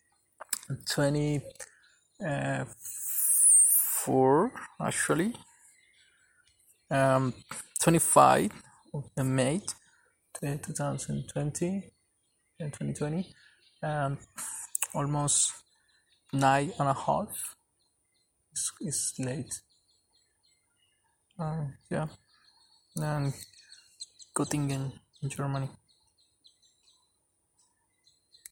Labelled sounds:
Common Blackbird (Turdus merula)
- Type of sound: song